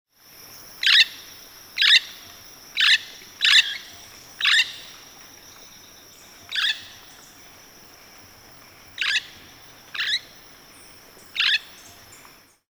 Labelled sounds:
Red-billed Parrot (Pionus sordidus)
- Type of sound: flight call
- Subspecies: corallinus
- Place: Wildsumaco, 5km NW Guagua Sumaco, Napo, Ecuador
- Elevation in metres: 1450
- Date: 2011-02-16 13:25